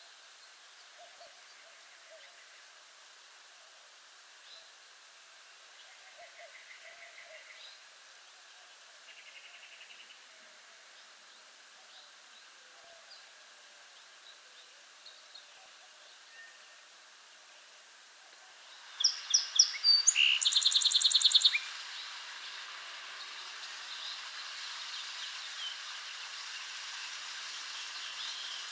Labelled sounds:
Song Sparrow (Melospiza melodia)